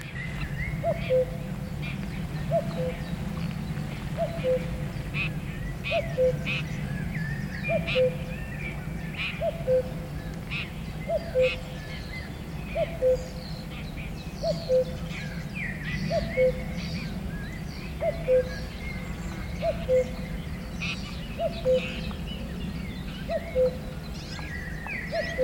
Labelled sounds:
Common Cuckoo (Cuculus canorus)
- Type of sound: song
- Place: Berlin, Berlin, Germany
- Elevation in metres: 70
- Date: 2010-04-20 00:00